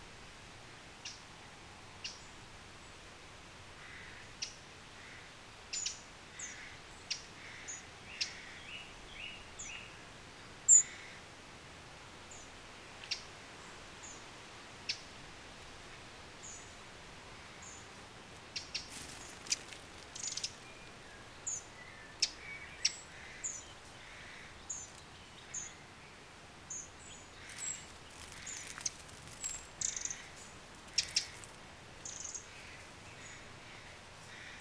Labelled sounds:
Eurasian Wren (Troglodytes troglodytes)
- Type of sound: call
- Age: adult, juvenile
- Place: Yoesden, Bledlow Ridge, Buckinghamshire, England, United Kingdom
- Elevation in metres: 190
- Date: 2020-07-16 14:54
- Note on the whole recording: A family of Wrens in the understorey of a small woodland. There are three main calls: the typical "tac" call of an adult, the "sheep" call from fledged young and runs of "tac" calls in quick succession from an adult (e.g. at 0:20). Note how the juvenile calls are quite variable. Recorded with an Olympus LS-12 and a Sennheiser ME66 handheld on a warm and sunny but breezy day. Lightly edited to reduce distant road sound